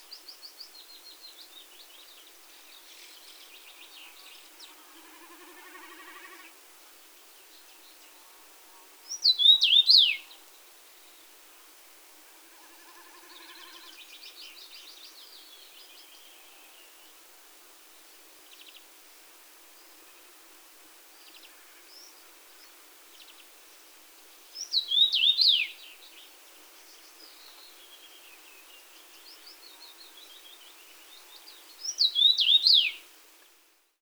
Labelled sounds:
Common Rosefinch (Carpodacus erythrinus)
- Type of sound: song